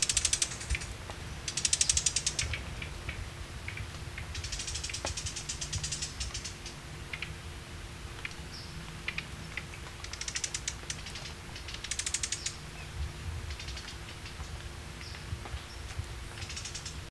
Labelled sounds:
Grey-breasted Wood Wren (Henicorhina leucophrys)
- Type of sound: call